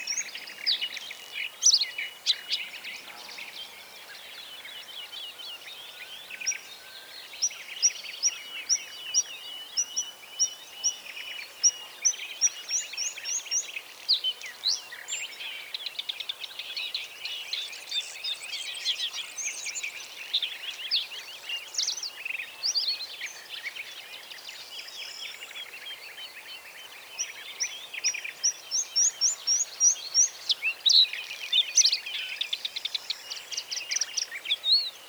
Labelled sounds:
Bluethroat (Luscinia svecica)
- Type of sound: song